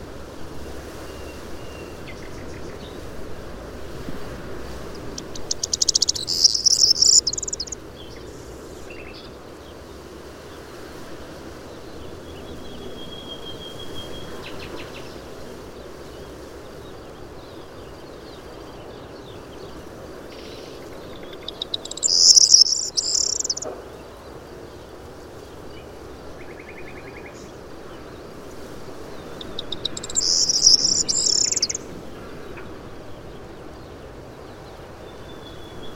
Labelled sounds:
Corn Bunting (Emberiza calandra)
- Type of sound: song